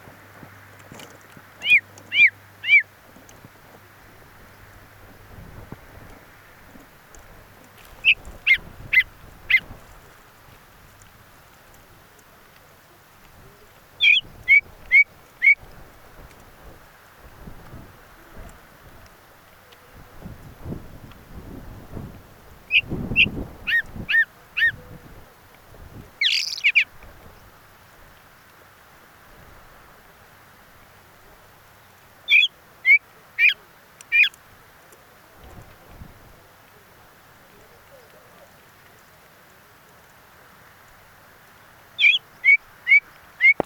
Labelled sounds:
Ring Ouzel (Turdus torquatus)
- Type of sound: song
- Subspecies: torquatus
- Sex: male
- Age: adult
- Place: Arrondissement de Saint-Jean-de-Maurienne (near Saint-Sorlin-d'Arves), Savoie, Auvergne-Rhône-Alpes, France
- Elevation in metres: 2100
- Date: 2023-05-21 16:30